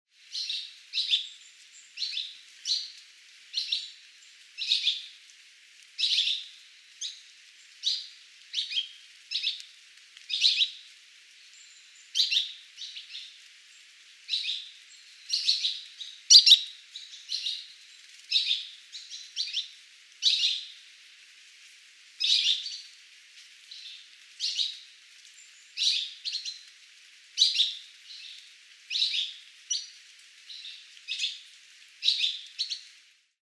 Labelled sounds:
Yellow-streaked Greenbul (Phyllastrephus flavostriatus)
- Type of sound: call
- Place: Magoebaskloof, Tzaneen, Limpopo, South Africa
- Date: 2013-02-05 12:00